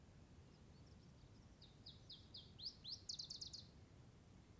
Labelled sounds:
Iberian Chiffchaff (Phylloscopus ibericus)
- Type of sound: song
- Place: Great Britain (near Newburgh), Aberdeenshire, Scotland, United Kingdom
- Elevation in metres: 10
- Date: 2019-05-20 14:30